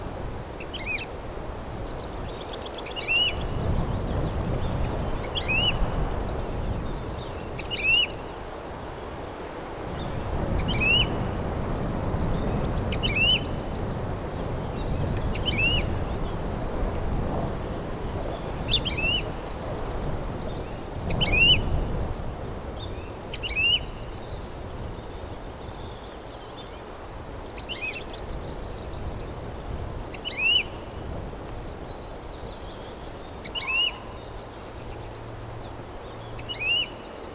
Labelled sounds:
Woodlark (Lullula arborea)
- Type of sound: call
- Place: Kalmthout, Antwerpen, Vlaanderen, Belgium
- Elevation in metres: 30
- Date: 2018-04-20 00:00